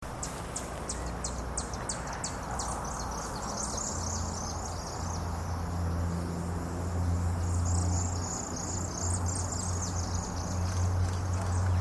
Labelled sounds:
Vaux's Swift (Chaetura vauxi)
- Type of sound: flight call
- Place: Universidad Villa Ahumada, Jacaleapa, Departamento de El Paraíso, Honduras
- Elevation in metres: 800
- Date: 2018-07-29 09:00